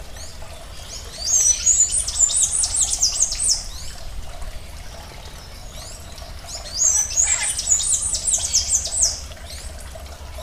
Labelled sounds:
Palm Tanager (Thraupis palmarum)
- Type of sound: song
- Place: Reserva do Setor Sítio de Recreio Caraíbas-Goiânia, Goiás, Brazil
- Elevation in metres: 750
- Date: 2024-01-08 10:04